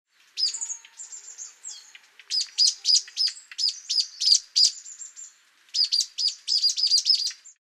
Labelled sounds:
Bar-throated Minla (Actinodura strigula)
- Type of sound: call
- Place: Chopta, Kedarnath NP, Uttarakhand, India
- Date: 2019-04-18 06:30